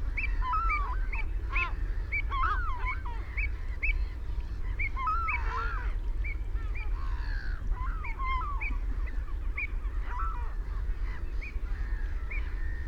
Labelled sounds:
Black-headed Gull (Chroicocephalus ridibundus)